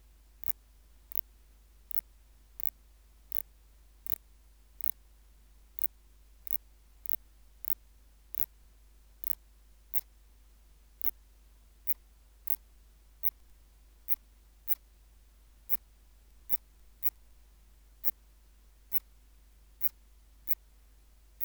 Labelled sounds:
Mediterranean Katydid (Phaneroptera nana)
- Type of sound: ? calling song